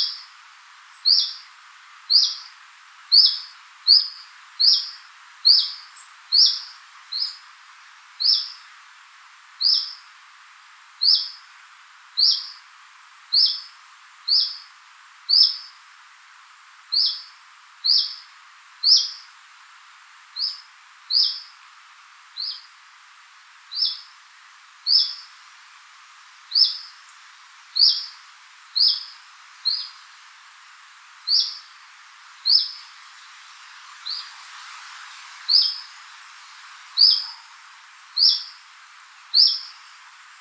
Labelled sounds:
Common Chiffchaff (Phylloscopus collybita)
- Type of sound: call